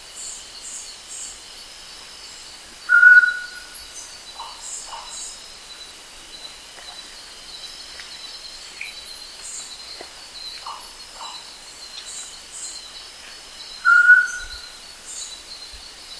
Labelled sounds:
Sulawesi Scops Owl (Otus manadensis)
- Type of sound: song